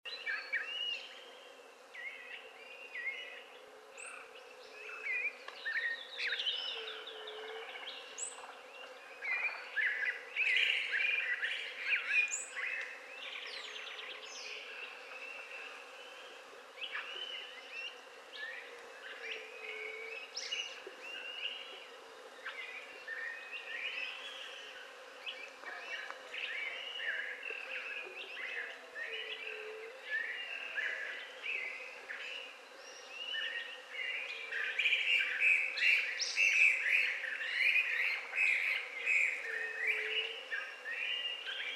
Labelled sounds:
Rufous-backed Thrush (Turdus rufopalliatus)
- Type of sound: call, song
- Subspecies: rufopalliatus
- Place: Cañón Cieneguilla, Alamos, Sonora, MX, Mexico
- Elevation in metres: 400
- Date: 2018-05-14 05:19
- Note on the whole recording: hard to hear song at dawn off and on in the first couple of minutes and at the end, in between a series of high whistle calls (several intervals shortened)